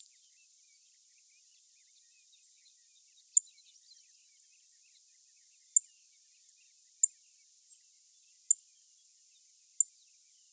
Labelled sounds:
Sagebrush Sparrow (Artemisiospiza nevadensis)
- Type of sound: call
- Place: Zapata Ranch, Alamosa County, Colorado, United States
- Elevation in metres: 2400
- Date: 2016-06-02 06:10
- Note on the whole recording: I filtered out the lower-frequency continual song ("interference") of surround-sound Sage Thrashers